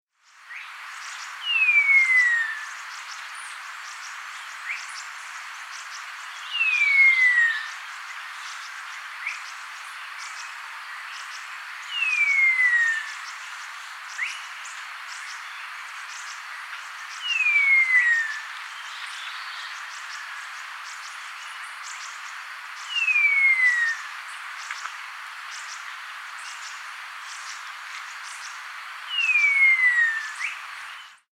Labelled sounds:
Black-winged Saltator (Saltator atripennis)
- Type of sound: song
- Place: Juntas, Tolima, Colombia
- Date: 2010-01-04 08:10